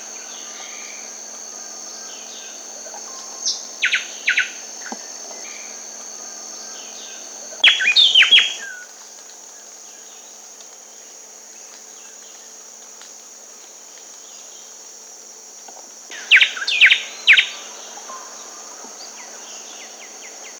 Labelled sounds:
Buff-breasted Wren (Cantorchilus leucotis)